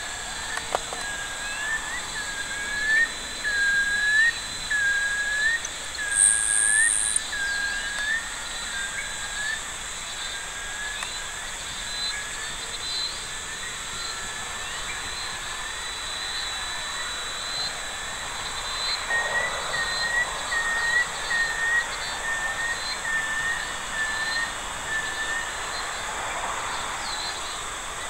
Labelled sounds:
Uniform Crake (Amaurolimnas concolor)
- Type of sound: song